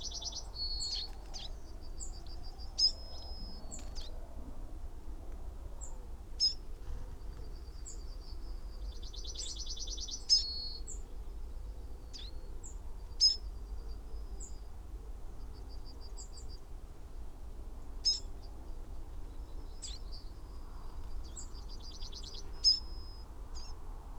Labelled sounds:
Common Chiffchaff (Phylloscopus collybita)